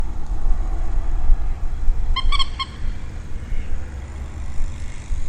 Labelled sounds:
Common Moorhen (Gallinula chloropus)
- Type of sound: nocturnal flight call
- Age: adult
- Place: Pléhédel, Côtes-d'Armor, Bretagne, France
- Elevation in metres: 90
- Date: 2020-05-20 04:00